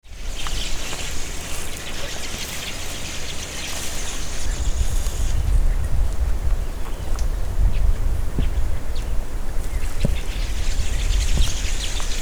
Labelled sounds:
Clarke's Weaver (Ploceus golandi)
- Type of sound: call
- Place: Malindi, Kilifi, Kenya
- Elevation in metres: 20
- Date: 2013-08-29 08:30
- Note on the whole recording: edited record - loudness and lenght - birds out of a flock of around 200 birds - male, female and juv. - mixed forest in Arabuko Sokoke - not very shy